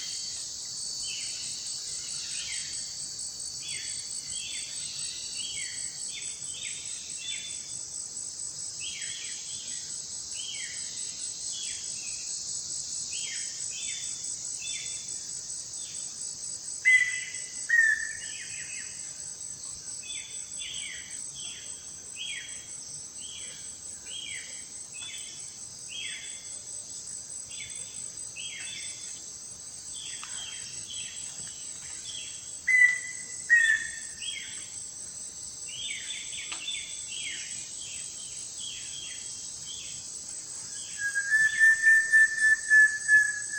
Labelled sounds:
Streak-chested Antpitta (Hylopezus perspicillatus)
- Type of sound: song